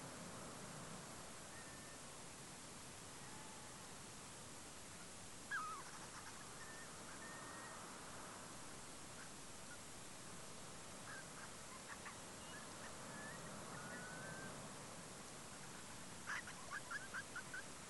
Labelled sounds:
Eurasian Whimbrel (Numenius phaeopus)
- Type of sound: chatter